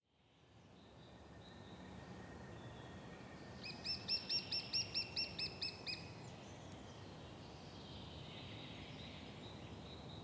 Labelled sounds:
Lesser Spotted Woodpecker (Dryobates minor)
- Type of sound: song
- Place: Naturpark Stromberg-Heuchelberg, Baden-Württemberg, Germany
- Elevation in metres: 340
- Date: 2017-03-04 13:00
- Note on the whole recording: Probably same bird as XC357846, moving around in a wide circle. Foraging. Deciduous forest